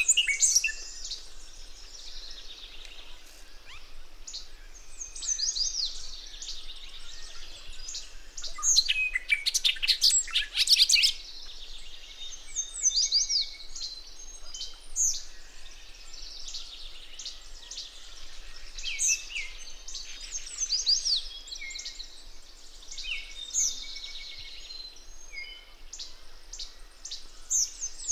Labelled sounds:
Bobolink (Dolichonyx oryzivorus)
- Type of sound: song